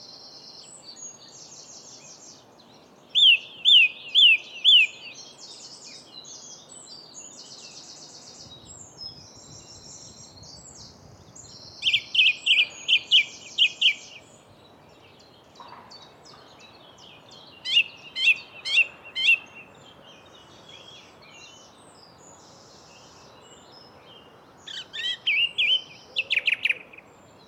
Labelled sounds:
Song Thrush (Turdus philomelos)
- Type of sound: song